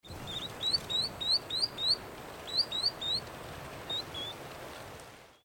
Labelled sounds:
Spotted Sandpiper (Actitis macularius)
- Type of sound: call
- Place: Mana, rice fields, French Guiana
- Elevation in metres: 2
- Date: 2008-10-18